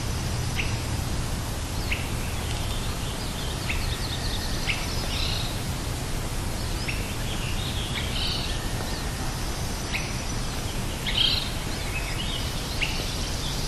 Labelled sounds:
Swainson's Thrush (Catharus ustulatus)